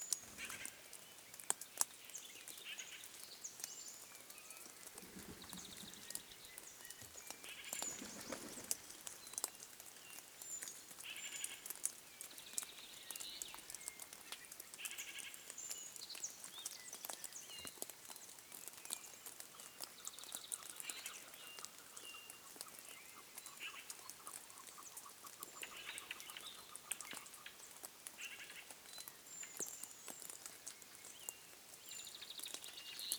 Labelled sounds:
White-winged Grosbeak (Mycerobas carnipes)
- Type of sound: call